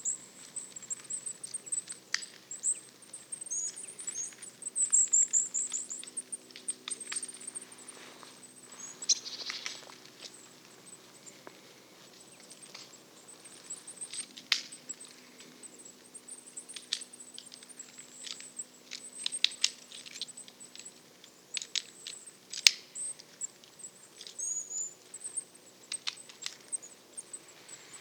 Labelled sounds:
Goldcrest (Regulus regulus)